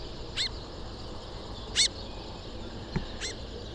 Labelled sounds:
Great-tailed Grackle (Quiscalus mexicanus)
- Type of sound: flight call
- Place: Privanzas Los Mochis Ahome, Sinaloa, Mexico
- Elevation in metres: 10
- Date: 2019-07-03 08:30